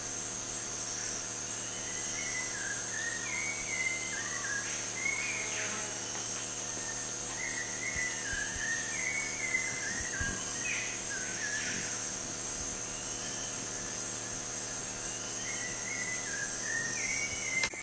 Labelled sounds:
Cocoa Thrush (Turdus fumigatus)
- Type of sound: song